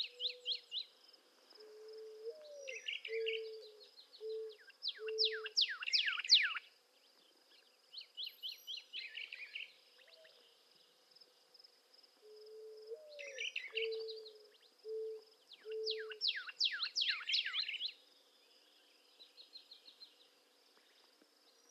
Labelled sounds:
Pyrrhuloxia (Cardinalis sinuatus)
- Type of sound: song